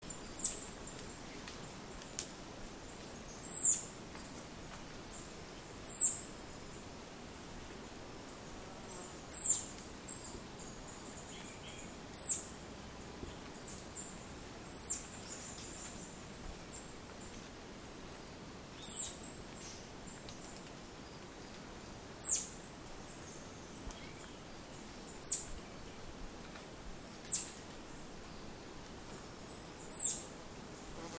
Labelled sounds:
Golden Tanager (Tangara arthus)
- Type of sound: call
- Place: R. N. La Planada, Narino, Colombia
- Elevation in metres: 1700
- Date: 2016-08-20 09:30